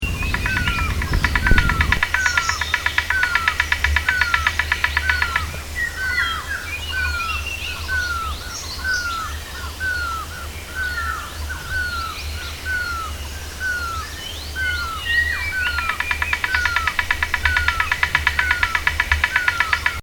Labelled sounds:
Great Barbet (Psilopogon virens)
- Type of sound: call
- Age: adult
- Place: Kaski (near Pokhara), Gandaki, Western Development Region, Nepal
- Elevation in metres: 1200
- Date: 2007-03-27 07:30
- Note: Recorded during early morning walk on foot trail down from Sarangkot to Lake Phewa, Pokhara. An unidentified woodpecker species clamours for attention. Recorded with Sony Minidisc MZ-R700 recorder and fed via iMic to iMac G4 set for aiff format; normalized; later converted to mp3